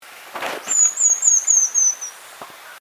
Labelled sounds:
Pin-tailed Manakin (Ilicura militaris)
- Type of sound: song
- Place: Green Trail, Reserva Ecológica de Guapiaçu, RJ, Brazil
- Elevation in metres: 170
- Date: 2017-10-14 13:30